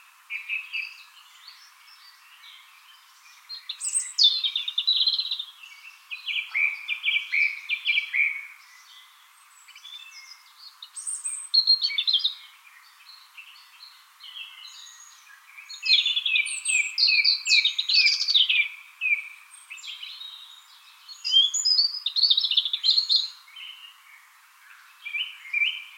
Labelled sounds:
Song Thrush (Turdus philomelos)
- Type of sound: song